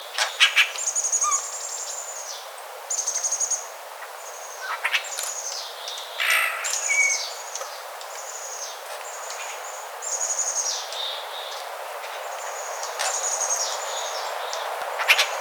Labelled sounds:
Canada Jay (Perisoreus canadensis)
- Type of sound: call, imitation
- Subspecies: capitalis
- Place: Santa Barabara Ridge, Taos County, New Mexico, United States
- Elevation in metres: 3700
- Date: 2014-07-05 12:30
- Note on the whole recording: Mimicry of Northern Pygmy-Owl in response to my imitation of same. Also mimics Steller's Jay. Recorded with Olympus LS-11, internal mic. some low frequency filtering with Audacity